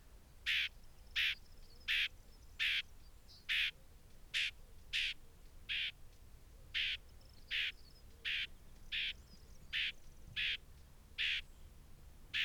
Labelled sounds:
Common Whitethroat (Curruca communis)
- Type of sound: call